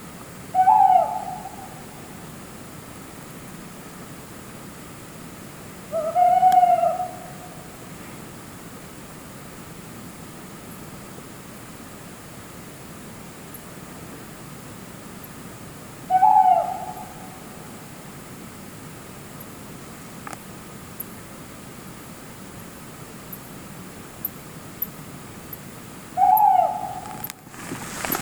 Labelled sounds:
Tawny Owl (Strix aluco)